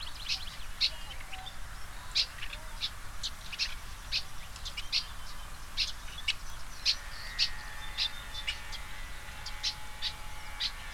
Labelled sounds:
Black-polled Yellowthroat (Geothlypis speciosa)